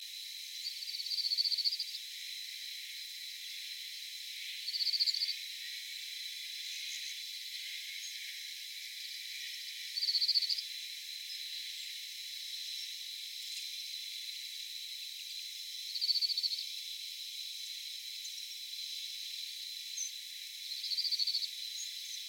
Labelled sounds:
Cirl Bunting (Emberiza cirlus)
- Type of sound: call
- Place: Cortijo Salinas, Montecorte, Málaga, Andalucía, Spain
- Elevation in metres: 460
- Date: 2016-10-05 07:00
- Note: H5 and Telinga stereo PIP w small parabola. Agriculture and gardens around the hotel